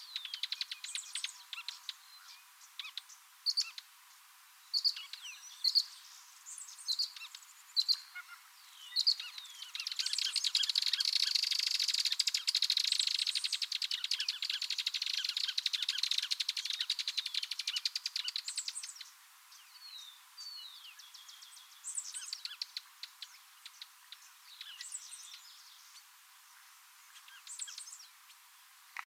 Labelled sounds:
Great Spinetail (Synallaxis hypochondriaca)
- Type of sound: song